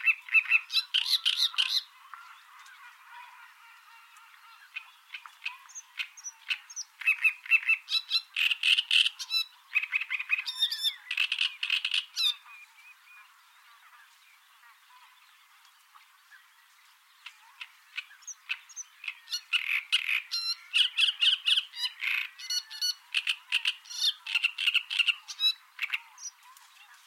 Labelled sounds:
Great Reed Warbler (Acrocephalus arundinaceus)
- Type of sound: song